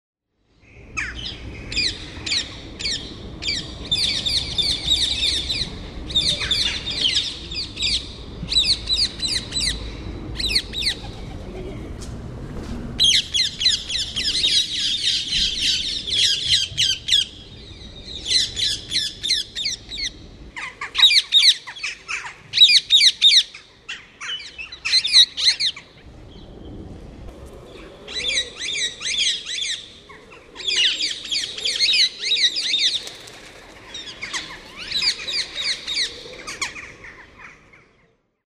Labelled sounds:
Rose-ringed Parakeet (Psittacula krameri)
- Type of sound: call, flight call
- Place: Pavia, Provincia di Pavia, Lombardia, Italy
- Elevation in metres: 90
- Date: 2016-09-04 07:10
- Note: Nests on the castle walls